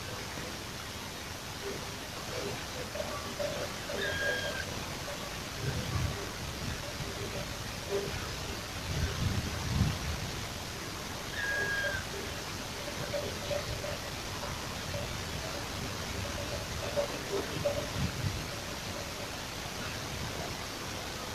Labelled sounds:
Black Woodpecker (Dryocopus martius)
- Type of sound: call